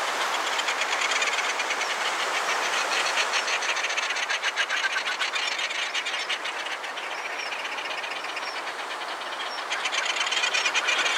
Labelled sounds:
Inca Tern (Larosterna inca)
- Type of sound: song